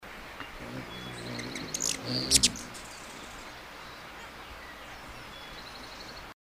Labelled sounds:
Black-chinned Hummingbird (Archilochus alexandri)
- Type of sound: call
- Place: Portal, Arizona, United States
- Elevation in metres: 1400
- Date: 2013-04-14 07:05